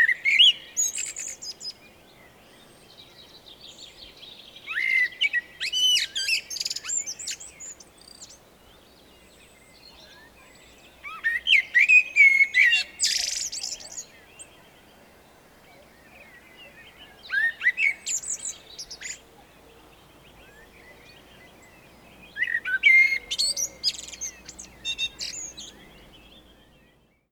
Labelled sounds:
Common Blackbird (Turdus merula)
- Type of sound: song